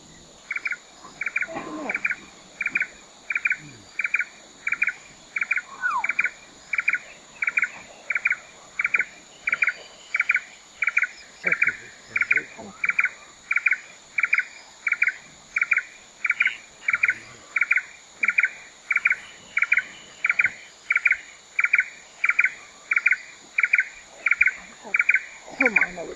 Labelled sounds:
Blue-eared Barbet (Psilopogon duvaucelii)
- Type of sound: call
- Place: Borneo Rainforest Lodge, Danum Valley, Sabah, Borneo, Malaysia
- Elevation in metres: 170
- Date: 2015-01-14 11:00